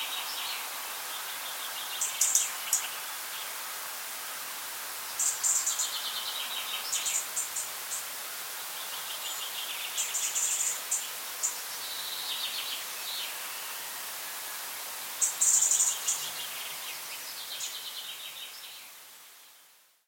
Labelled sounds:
European Robin (Erithacus rubecula)
- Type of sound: call